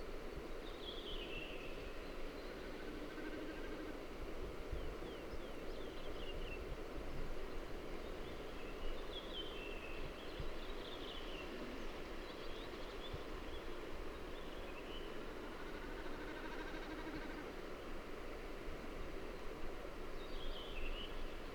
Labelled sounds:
Common Snipe (Gallinago gallinago)